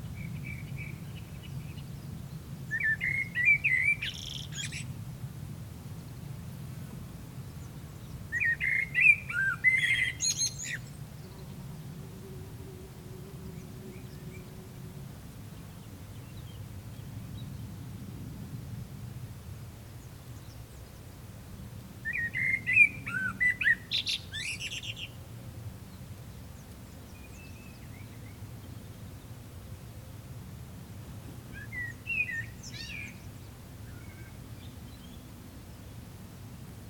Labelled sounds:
Common Blackbird (Turdus merula)
- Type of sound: song